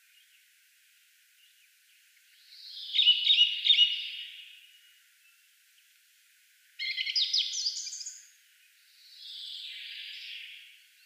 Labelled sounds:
Song Thrush (Turdus philomelos)
- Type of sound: song